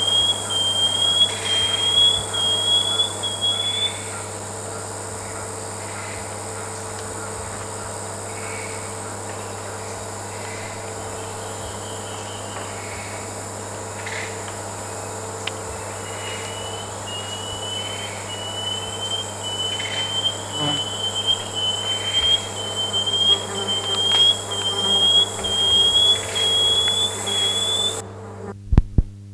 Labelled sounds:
Banded Antbird (Dichrozona cincta)
- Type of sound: song